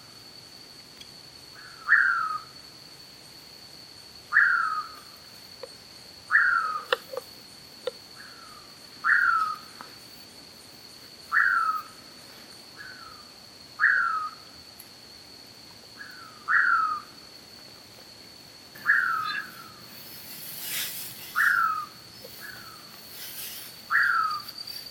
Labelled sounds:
Ocellated Poorwill (Nyctiphrynus ocellatus)
- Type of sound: song